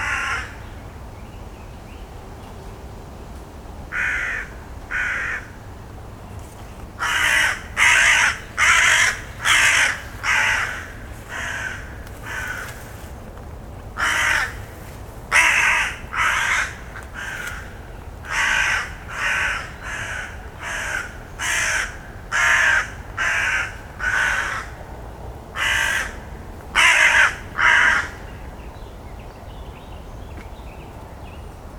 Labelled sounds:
Hooded Crow (Corvus cornix)
- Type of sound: alarm call